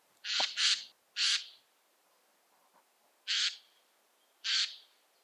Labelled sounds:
Eurasian Jay (Garrulus glandarius)
- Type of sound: call
- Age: adult
- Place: Gmina Łabowa (near Uhryń), nowosądecki, Małopolskie, Poland
- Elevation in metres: 900
- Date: 2021-04-02 07:00